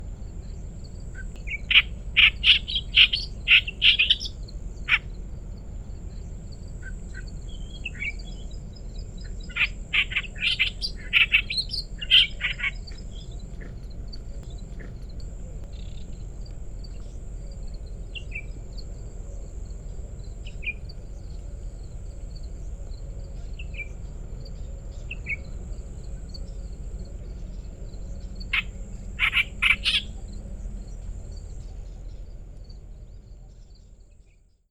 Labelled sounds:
Clamorous Reed Warbler (Acrocephalus stentoreus)
- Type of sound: song
- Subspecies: brunnescens
- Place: Ash Sharqiyah South Governorate, Oman
- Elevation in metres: 10
- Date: 2018-11-12 17:10